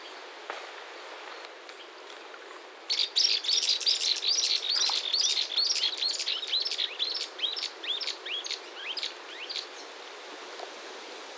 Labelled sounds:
Drab Water Tyrant (Ochthornis littoralis)
- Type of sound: song
- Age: adult
- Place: La Gran Cruz, Federico Roman, Pando Department, Bolivia
- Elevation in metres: 100
- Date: 2021-08-24 11:45